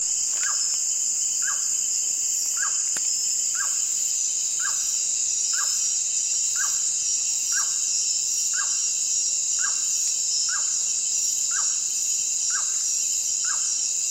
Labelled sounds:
Brown Nightjar (Veles binotatus)
- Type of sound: song
- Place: Walk into 'Abrafo forest'. From track W of R82. Near Odumase Abrafo. Near Kakum NP, Twifo, Central, Ghana
- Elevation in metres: 190
- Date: 2017-11-25 18:01
- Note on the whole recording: Starts singing around 18:00, then briefly seen in flight, from one perch to another. At this time no playback used